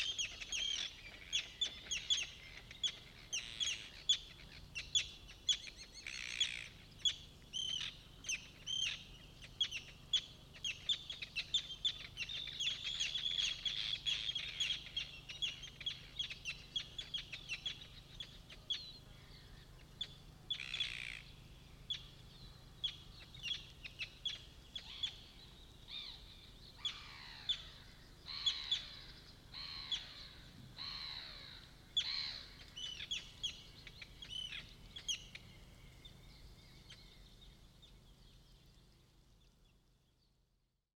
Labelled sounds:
Arctic Tern (Sterna paradisaea)